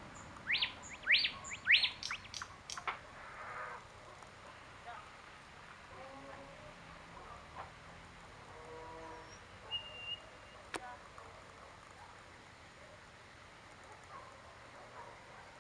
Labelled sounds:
Thrush Nightingale (Luscinia luscinia)
- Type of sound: song